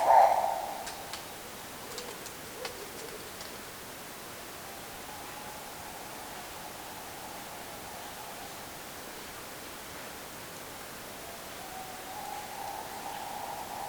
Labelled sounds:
Livingstone's Turaco (Tauraco livingstonii)
- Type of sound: song